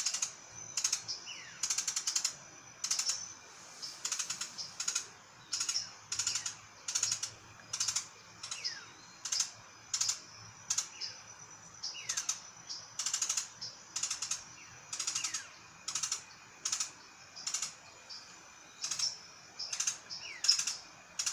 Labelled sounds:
Rufous-and-white Wren (Thryophilus rufalbus)
- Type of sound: call